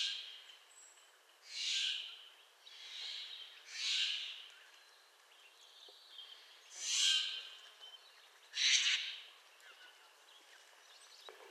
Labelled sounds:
Steller's Jay (Cyanocitta stelleri)
- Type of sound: call